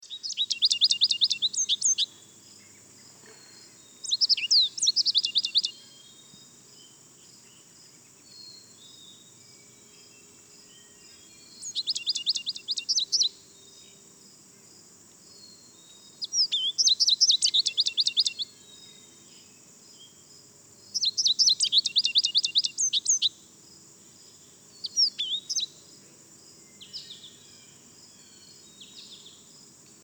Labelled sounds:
American Goldfinch (Spinus tristis)
- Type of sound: song
- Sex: male
- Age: adult
- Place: Lancy Brook Wetlands Brookline / Mason, Hillsborough County, New Hampshire, United States
- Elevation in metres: 110
- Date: 2020-08-01 09:30